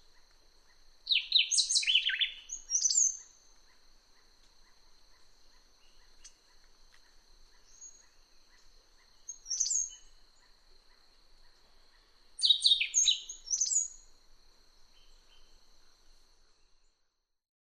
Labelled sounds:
Cabanis's Wren (Cantorchilus modestus)
- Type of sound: song